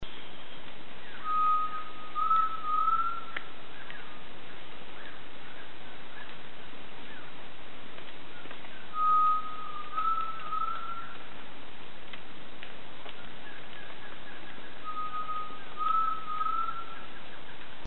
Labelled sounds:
Undulated Tinamou (Crypturellus undulatus)
- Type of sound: song
- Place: San Martin, Colombia
- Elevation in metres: 500
- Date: 2008-05-17 08:00